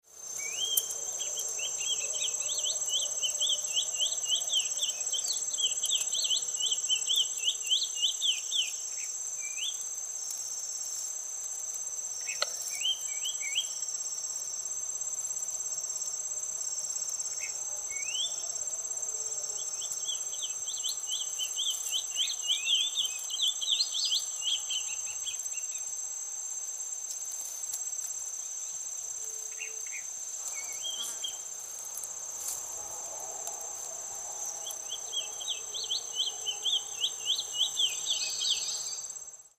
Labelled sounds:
Chestnut-bellied Seed Finch (Sporophila angolensis)
- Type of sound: song
- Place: Montividiu, Montividiu, Goiás, Brazil
- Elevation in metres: 850
- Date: 2015-01-27 18:30